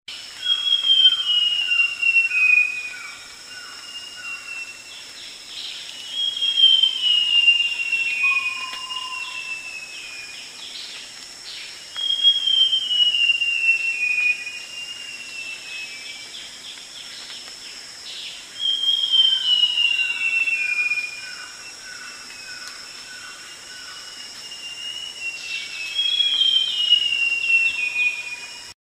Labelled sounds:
Moustached Babbler (Malacopteron magnirostre)
- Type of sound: song
- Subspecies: cinereocapilla
- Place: Borneo Rainforest Lodge, Danum Valley, Sabah, Borneo, Malaysia
- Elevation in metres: 150
- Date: 2008-06-22